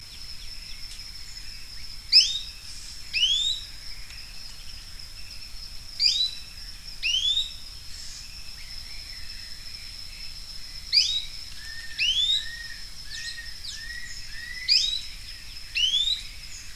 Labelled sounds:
Ochre-cheeked Spinetail (Synallaxis scutata)
- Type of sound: song
- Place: Chapada de Araripe, Ceará, Brazil
- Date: 2004-01-30 08:15
- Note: ID certainty 100%. (Archiv. tape 305 side A track 29 seq. C)